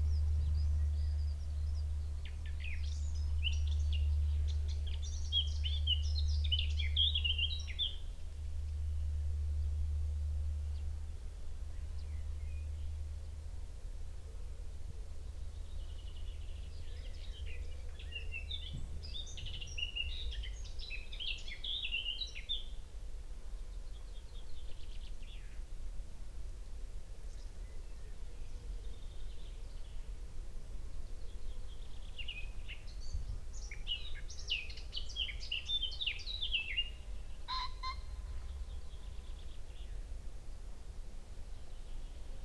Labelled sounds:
Eurasian Blackcap (Sylvia atricapilla)
- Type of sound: song